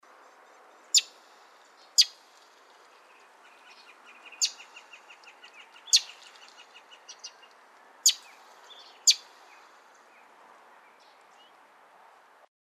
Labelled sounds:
Northern Mockingbird (Mimus polyglottos)
- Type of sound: call
- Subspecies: polyglottos
- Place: El Pescadero, Baja California Sur, Mexico
- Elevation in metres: 50
- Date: 2019-02-18 15:53